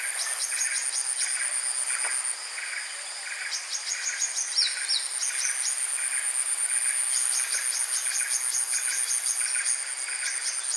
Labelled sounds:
Brown-throated Sunbird (Anthreptes malacensis)
- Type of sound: call
- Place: Borneo Highlands, Sarawak, Malaysia
- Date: 2018-07-09 16:46
- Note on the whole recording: ID not 100% certain. Blyth's Hawk-eagle at 23 sec